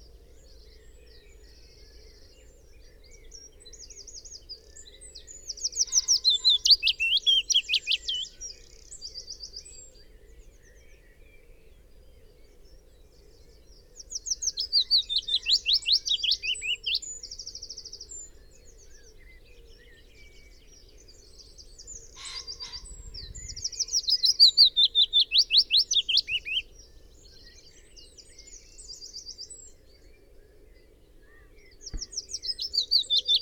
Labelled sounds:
Willow Warbler (Phylloscopus trochilus)
- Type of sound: song